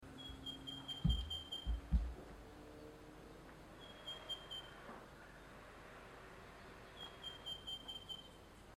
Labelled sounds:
Eastern Yellow Robin (Eopsaltria australis)
- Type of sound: call
- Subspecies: australis
- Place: New Lambton, New South Wales, Australia
- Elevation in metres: 110
- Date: 2013-09-25 14:00